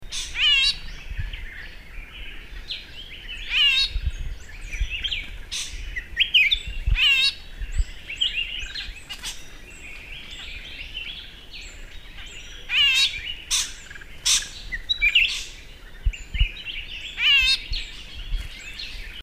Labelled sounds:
Grey-eyed Bulbul (Iole propinqua)
- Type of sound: call
- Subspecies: simulator
- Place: Khao Soi Dao Wildlife Sanctuary, Tambon Sai Khao, Amphoe Soi Dao, Chang Wat Chanthaburi, Thailand
- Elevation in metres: 170
- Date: 2011-12-27 07:00